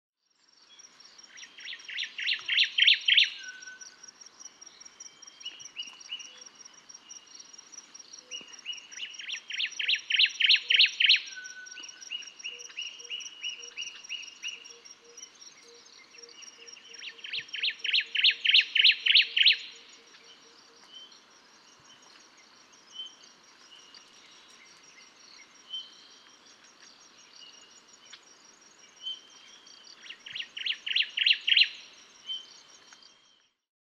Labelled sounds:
Evergreen Forest Warbler (Bradypterus lopezi)